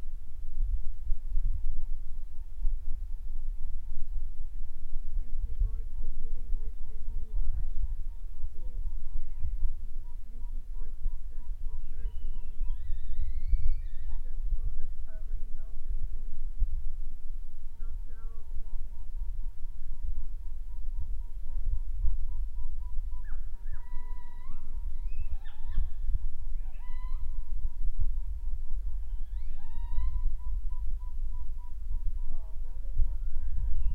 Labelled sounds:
Northern Saw-whet Owl (Aegolius acadicus)